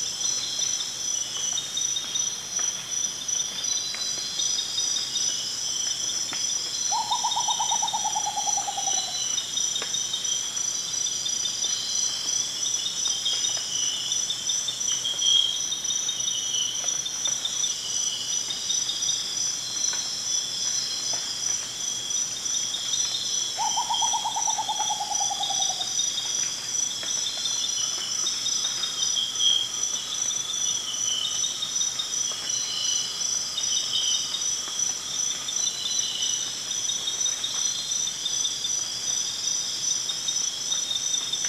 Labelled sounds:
Rufous Potoo (Nyctibius bracteatus)
- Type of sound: song